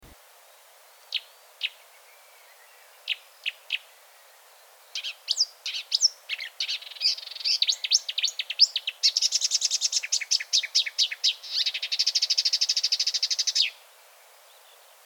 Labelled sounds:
Marsh Warbler (Acrocephalus palustris)
- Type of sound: song
- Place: Shetland, United Kingdom
- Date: 2009-09-25